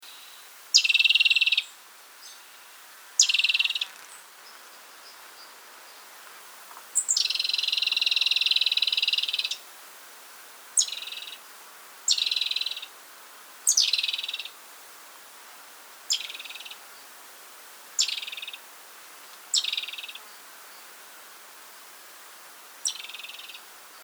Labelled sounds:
Mountain Wren (Troglodytes solstitialis)
- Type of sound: call
- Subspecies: solstitialis
- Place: Cerro Toledo, Podocarpus NP, Loja, Ecuador
- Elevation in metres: 3100
- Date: 2018-03-29